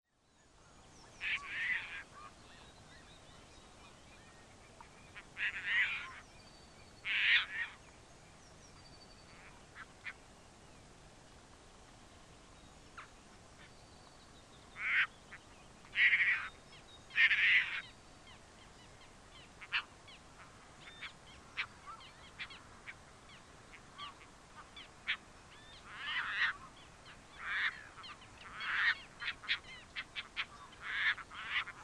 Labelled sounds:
Caspian Tern (Hydroprogne caspia)
- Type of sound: call
- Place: Ledskär, Uppland, Sweden
- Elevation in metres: 50
- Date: 2012-05-05 11:55
- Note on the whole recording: Same group of 62 birds on XC108421, XC108422 and XC108424